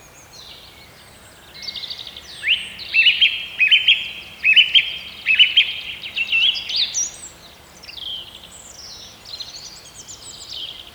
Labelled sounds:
Song Thrush (Turdus philomelos)
- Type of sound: song